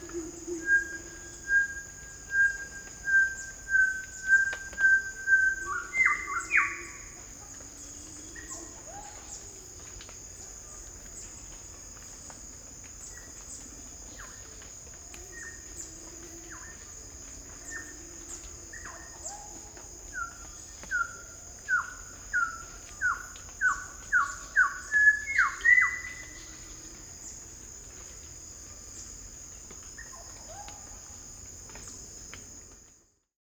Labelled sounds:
Black-chinned Whistler (Pachycephala mentalis)
- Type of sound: song